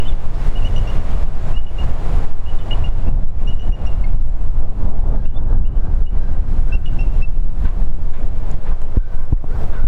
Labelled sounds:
Bald Eagle (Haliaeetus leucocephalus)
- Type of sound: call
- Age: adult
- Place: Blue Heron Nature Park (near Deltona), Volusia County, Florida, United States
- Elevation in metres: 10
- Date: 2023-01-23 11:30
- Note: Unmodified recording of two adult birds flying overhead. Keek series. Wetland area with many herons, ibises, and some ducks